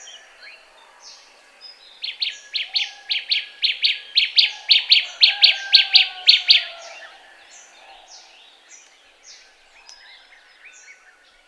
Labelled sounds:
Evergreen Forest Warbler (Bradypterus lopezi)
- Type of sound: song